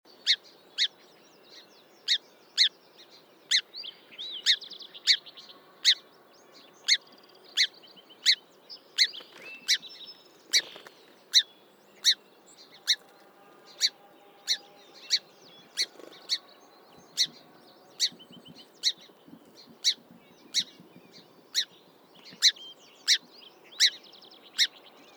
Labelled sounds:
Song Sparrow (Melospiza melodia)
- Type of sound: alarm call
- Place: Perazzo Meadows, Sierra County, California, United States
- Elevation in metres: 2000
- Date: 2020-07-14 07:12